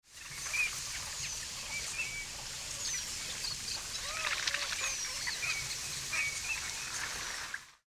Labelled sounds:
Eurasian Penduline Tit (Remiz pendulinus)
- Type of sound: call
- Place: Montsià (near Riumar), Tarragona, Catalunya, Spain
- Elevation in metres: 0
- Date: 2022-01-22 11:00